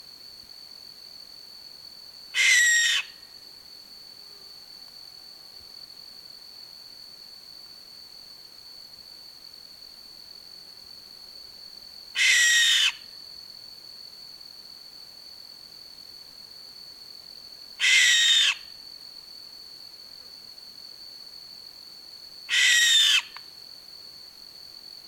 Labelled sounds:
Eastern Barn Owl (Tyto javanica)
- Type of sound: begging call, call
- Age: juvenile
- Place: Boulia Bedourie Road, Boulia Shire, Queensland, Australia
- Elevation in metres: 140
- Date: 2019-10-19 19:31
- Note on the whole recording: Calling spontaneously after sunset in riverine woodland. Recording contains calls of two individuals, both of which were identified as juveniles based on plumage, but strong differences in the strength and pitch of their calls is apparent. Recording amplified (negatively in strength) to -6 dB, and noise removed (3dB) throughout